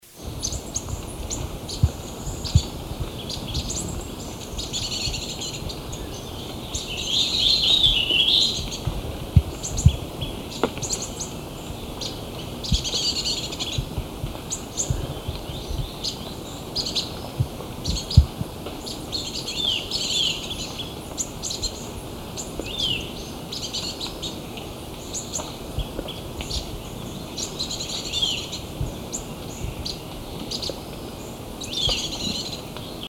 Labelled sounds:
Metallic-green Tanager (Tangara labradorides)
- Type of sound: call
- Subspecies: labradorides
- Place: Carchi: Chilma, Ecuador
- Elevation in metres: 2200
- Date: 2002-07-18 07:45